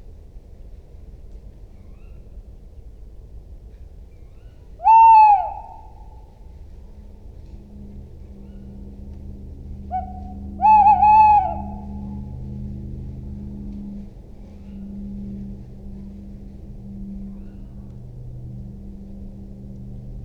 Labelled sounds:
Tawny Owl (Strix aluco)
- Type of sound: song